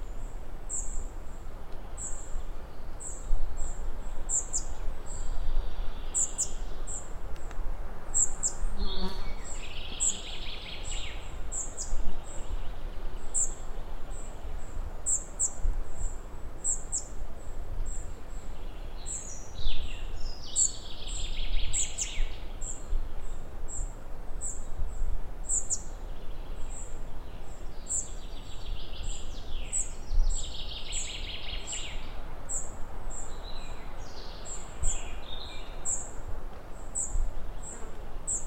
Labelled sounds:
Spotted Flycatcher (Muscicapa striata)
- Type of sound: begging call